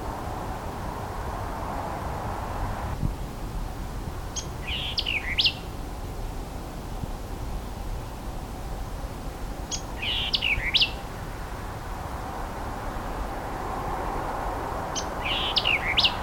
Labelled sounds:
White-eyed Vireo (Vireo griseus)
- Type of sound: song